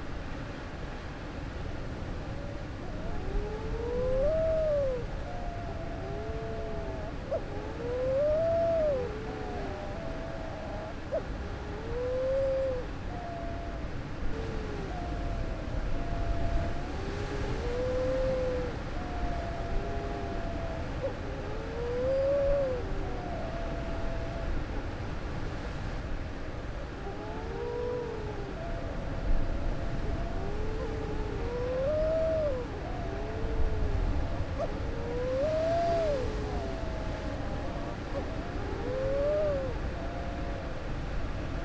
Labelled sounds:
Wedge-tailed Shearwater (Ardenna pacifica)
- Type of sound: song